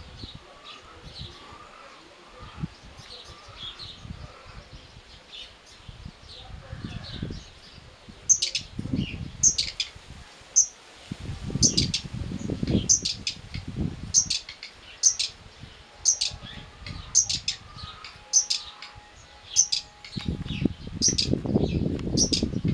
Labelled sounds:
Black Redstart (Phoenicurus ochruros)
- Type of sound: begging call